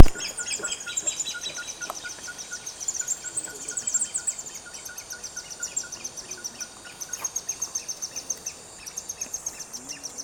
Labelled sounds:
Tiny Sunbird (Cinnyris minullus)
- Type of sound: masl song
- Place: Ankasa NP Ghana, Ghana
- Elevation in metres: 20
- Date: 2021-11-10 08:30